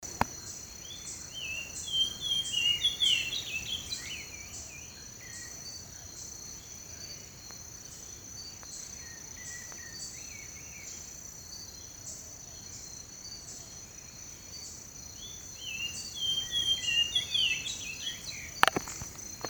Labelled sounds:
Blue-black Grosbeak (Cyanoloxia cyanoides)
- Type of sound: song
- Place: Escuque, Escuque, Trujillo, Venezuela
- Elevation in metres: 950
- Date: 2018-03-17 19:37
- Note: Estaba en la parte baja del bosque humedo